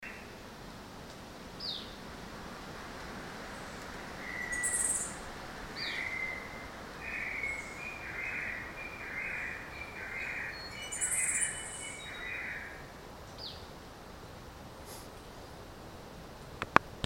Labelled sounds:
Singing Quail (Dactylortyx thoracicus)
- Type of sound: song
- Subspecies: fuscus
- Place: Parque Nacional La Tigra (Jutiapa Centro de Visitantes), Francisco Morazan, Honduras
- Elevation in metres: 1900
- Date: 2015-09-05 06:30